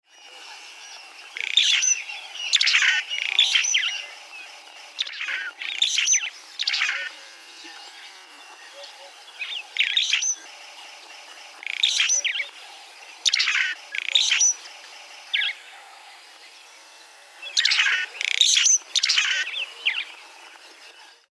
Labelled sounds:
Long-tailed Fiscal (Lanius cabanisi)
- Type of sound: call
- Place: Tarangire National Park, Manyara, Tanzania
- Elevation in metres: 1200
- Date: 2011-11-11 06:28
- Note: One individual from a small group calling from the top of a bush in dry open woodland